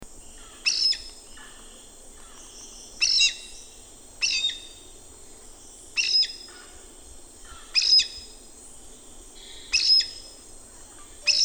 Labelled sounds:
Chestnut-eared Aracari (Pteroglossus castanotis)
- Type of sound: song
- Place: Porto Velho, Rondônia, Brazil
- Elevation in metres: 100
- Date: 2015-06-16 10:30